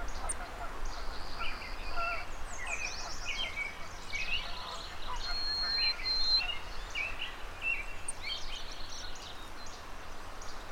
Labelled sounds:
Harris's Sparrow (Zonotrichia querula)